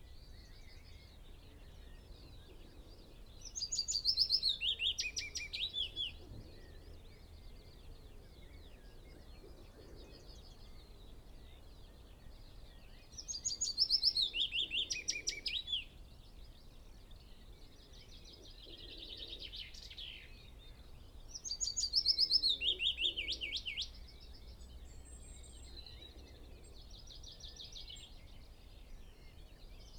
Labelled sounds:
Willow Warbler (Phylloscopus trochilus)
- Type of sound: song